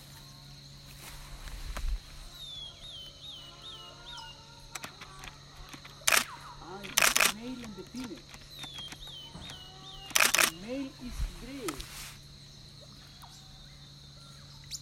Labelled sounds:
Chestnut-crowned Becard (Pachyramphus castaneus)
- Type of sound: song